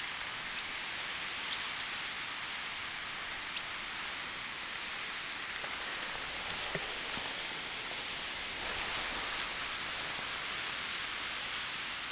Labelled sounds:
Paddyfield Warbler (Acrocephalus agricola)
- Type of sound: song